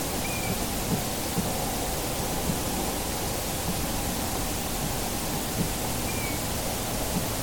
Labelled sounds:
European Golden Plover (Pluvialis apricaria)
- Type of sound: call
- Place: Trögden, Uppsala län, Sweden
- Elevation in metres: 10
- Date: 2021-04-18 23:19